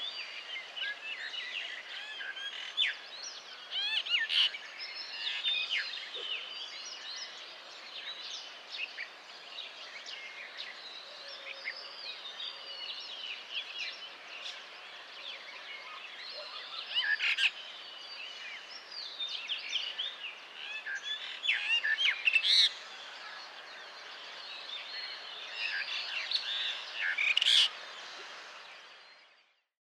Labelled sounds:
Brahminy Starling (Sturnia pagodarum)
- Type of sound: song